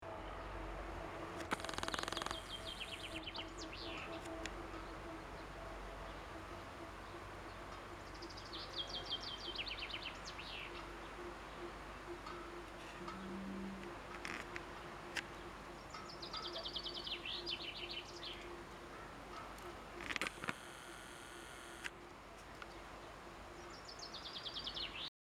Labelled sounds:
Common Chaffinch (Fringilla coelebs)
- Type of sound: song
- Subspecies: coelebs
- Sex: male
- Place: Toky, Pidvolochys'kyi district, Ternopil's'ka oblast, Ukraine
- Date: 2017-04-21 09:09